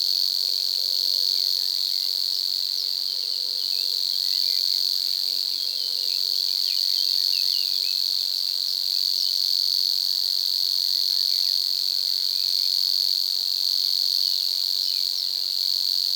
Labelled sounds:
Savi's Warbler (Locustella luscinioides)